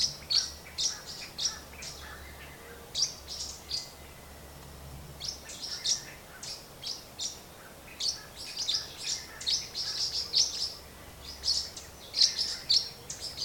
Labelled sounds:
Spectacled Parrotlet (Forpus conspicillatus)